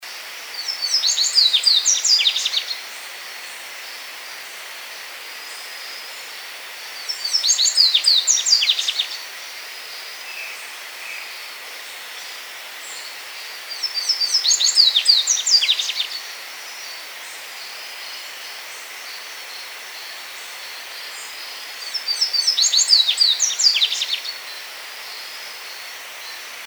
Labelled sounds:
Yellow-bellied Seedeater (Sporophila nigricollis)
- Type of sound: song
- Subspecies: nigricollis
- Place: Parque Nacional Henri Pittier, Aragua, Venezuela
- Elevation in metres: 630
- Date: 2005-10-15 06:45
- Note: Song from male